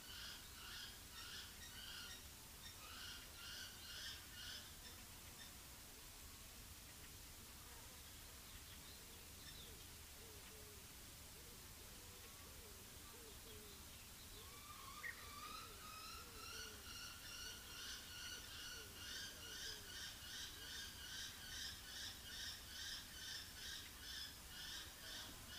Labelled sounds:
Common Kestrel (Falco tinnunculus)